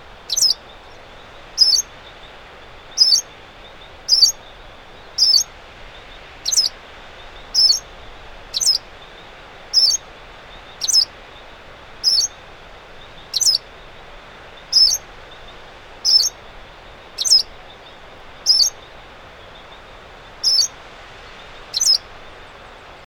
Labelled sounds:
Tepui Wren (Troglodytes rufulus)
- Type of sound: song